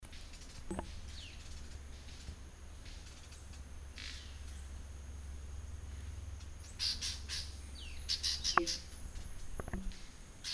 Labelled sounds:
Bay Wren (Cantorchilus nigricapillus)
- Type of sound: call
- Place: Torti, San Francisco Nature Reserve, Panama
- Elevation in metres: 320
- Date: 2017-02-08 15:07